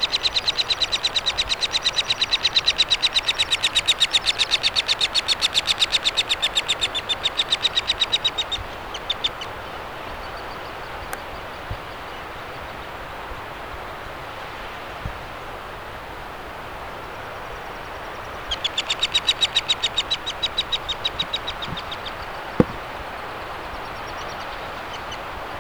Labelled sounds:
White-chinned Petrel (Procellaria aequinoctialis)